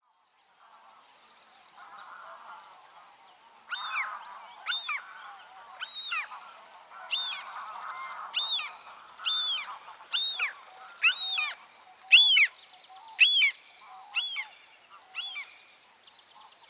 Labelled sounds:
Common Gull (Larus canus)
- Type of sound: alarm call
- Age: adult
- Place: Skåraviken, Nyköping Municipality, Södermanlands län, Sweden
- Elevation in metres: 20
- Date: 2022-06-07
- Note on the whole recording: Llamadas de alarma por la presencia de un pigargo europeo. se oyen las vocalizaciones de éste en los minutos 0,32, 2,06 y 2,30. Grabado en un bosquete situado en un área abierta cerca de una gran laguna